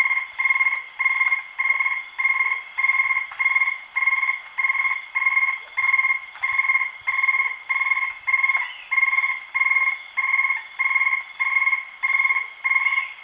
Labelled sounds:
Tatama Tapaculo (Scytalopus alvarezlopezi)
- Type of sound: song